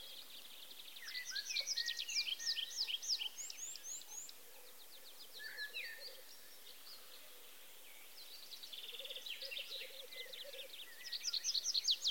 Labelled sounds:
Tree Pipit (Anthus trivialis)
- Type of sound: song